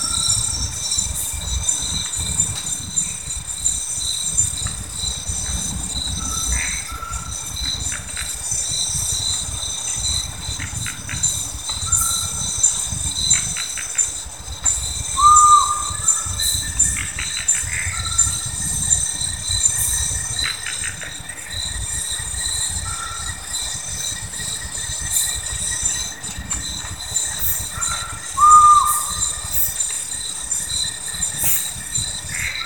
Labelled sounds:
Reddish Scops Owl (Otus rufescens)
- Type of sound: song
- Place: Johor (near Mersing), Johor, Malaysia
- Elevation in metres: 0
- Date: 2017-08-20 06:06